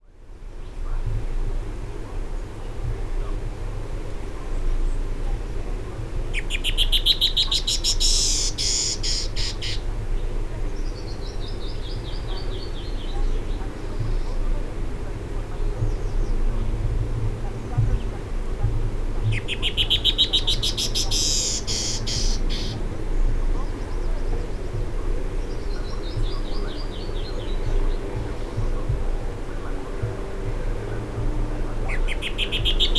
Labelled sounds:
Canyon Wren (Catherpes mexicanus)
- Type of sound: song
- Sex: female
- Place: Botanical Garden UNAM, Mexico
- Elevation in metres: 2300
- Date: 2016-08-22 09:00
- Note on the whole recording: Microphone parabolic Ornitronik 23 inches, recorder tascam dr40